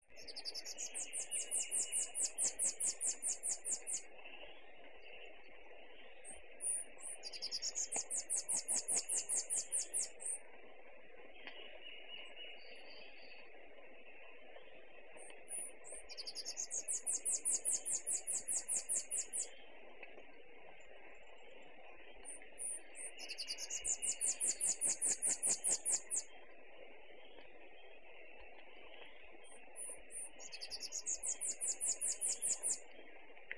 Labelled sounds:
Tanager Finch (Oreothraupis arremonops)
- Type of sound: song
- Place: Bellavista, Pichincha, Ecuador
- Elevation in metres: 2300
- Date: 2013-03-11 06:30